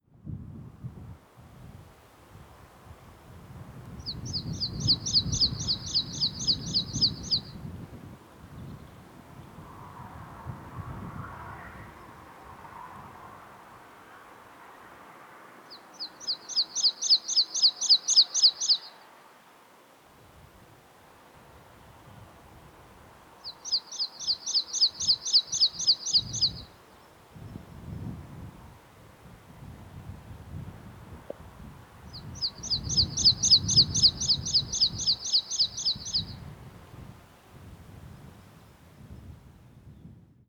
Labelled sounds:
Water Pipit (Anthus spinoletta)
- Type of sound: song
- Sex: male
- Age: adult
- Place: Frontera del Portalet, Huesca, Aragon, Spain
- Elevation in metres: 1800
- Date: 2021-05-29 14:00
- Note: High-pass 500hz Noise-reduction -10db Normalized -6db